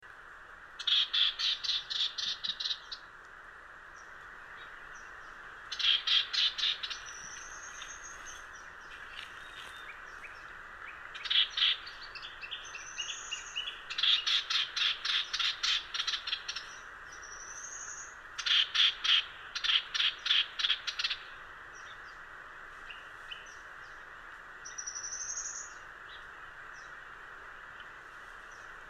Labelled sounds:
Buff-breasted Wren (Cantorchilus leucotis)
- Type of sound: song
- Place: Quebrada la Honda, zona 1, Ibagué, Tolima, Colombia
- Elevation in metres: 850
- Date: 2017-07-20 12:25